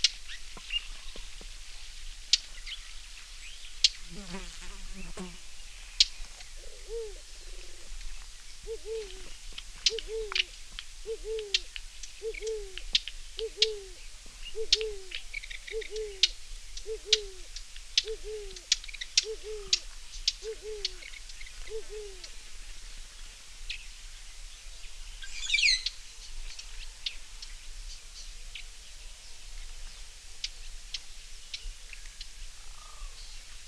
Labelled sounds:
Grey-headed Batis (Batis orientalis)
- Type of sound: call